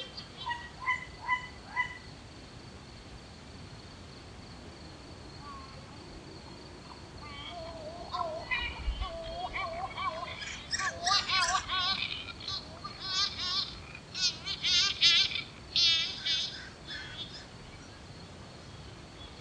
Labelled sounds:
Long-eared Owl (Asio otus)
- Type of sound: call